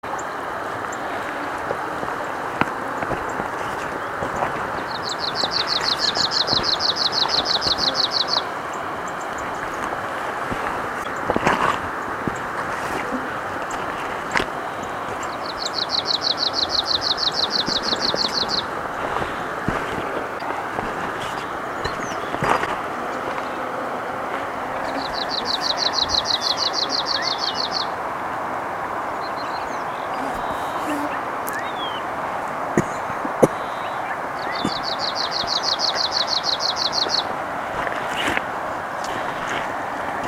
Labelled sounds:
Arctic Warbler (Phylloscopus borealis)
- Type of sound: song
- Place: Momskiy Natsional'nyy Ulus, Sakha Republic, Russian Federation
- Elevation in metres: 1200
- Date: 2021-06-26 08:00